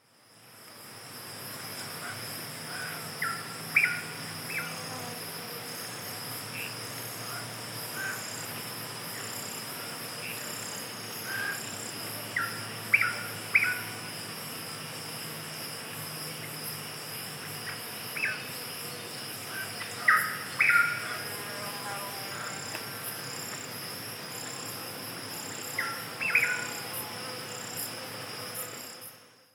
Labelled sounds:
White-eared Honeyeater (Nesoptilotis leucotis)
- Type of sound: call
- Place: Darkes Forest, New South Wales, Australia
- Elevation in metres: 360
- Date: 2013-07-20 10:30